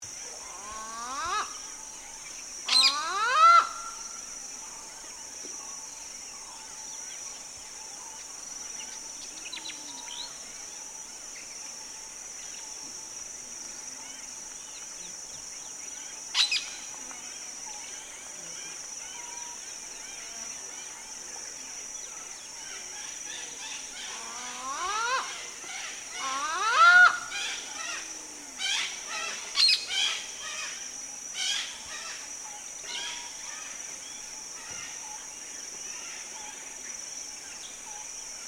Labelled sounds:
Grey-headed Fish Eagle (Haliaeetus ichthyaetus)
- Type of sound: song
- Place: Kaziranga National Park, Assam, India
- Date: 2009-02-20
- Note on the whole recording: Juvenile calling from branch, second bird giving short call nearby